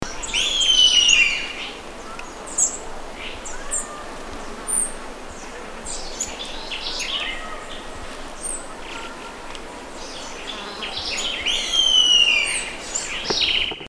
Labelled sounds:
Grey-lined Hawk (Buteo nitidus)
- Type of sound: song
- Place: Guaramiranga, Guaramiranga, Ceará, Brazil
- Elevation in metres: 850
- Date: 2014-06-14 12:00
- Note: Other species not identified singing in the background